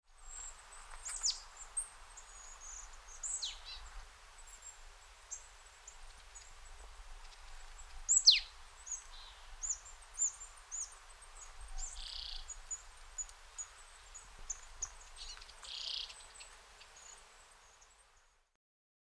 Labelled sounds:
Marsh Tit (Poecile palustris)
- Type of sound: call, flight call
- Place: Gmina Lipowiec Kościelny, mławski, mazowieckie, Poland
- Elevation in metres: 160
- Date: 2017-02-01 11:00